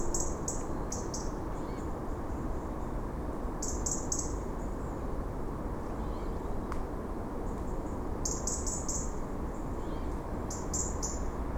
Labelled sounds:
Brambling (Fringilla montifringilla)
- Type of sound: call, flight call, nocturnal flight call
- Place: Great Britain (near Winchester), Hampshire, England, United Kingdom
- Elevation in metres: 40
- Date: 2020-11-04 06:14